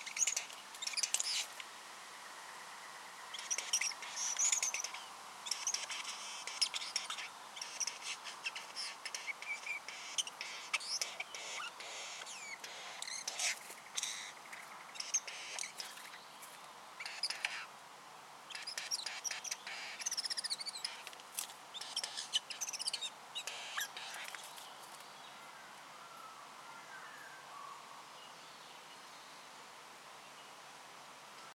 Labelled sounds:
Regent Bowerbird (Sericulus chrysocephalus)
- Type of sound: courtship at bower with female